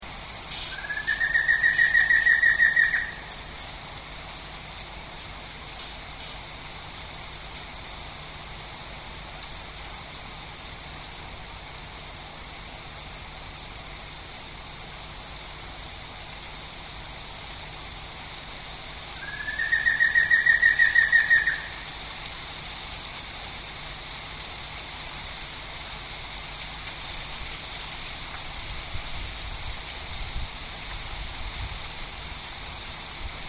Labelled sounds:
Giant Antshrike (Batara cinerea)
- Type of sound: call
- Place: Parque do Zizo, Sao Paulo State, Brazil
- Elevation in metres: 630
- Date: 2005-11-28 13:30